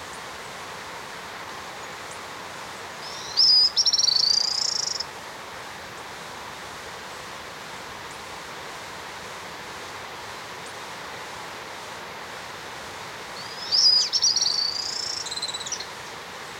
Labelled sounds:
White-banded Tyrannulet (Mecocerculus stictopterus)
- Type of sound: call